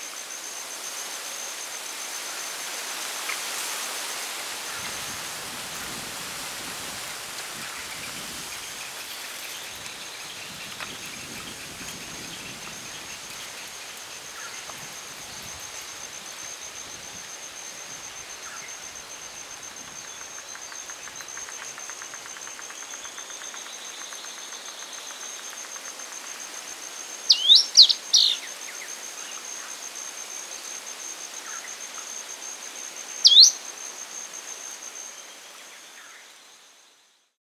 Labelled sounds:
Forest Elaenia (Myiopagis gaimardii)
- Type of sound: song